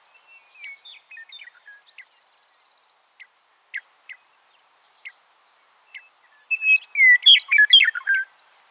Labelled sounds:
Western Meadowlark (Sturnella neglecta)
- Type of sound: alarm call, call, flight call, song
- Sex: male
- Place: Boulder, Colorado, United States
- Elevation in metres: 1600
- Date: 2015-05-30 06:32
- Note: In this recording, four vocalization types can be heard: the rising flight call, the blackbird like "chip note," the rattle often given by flushing birds, and the song